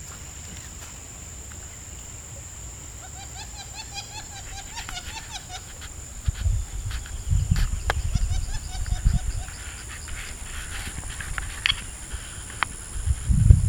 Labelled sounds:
Wattled Jacana (Jacana jacana)
- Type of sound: song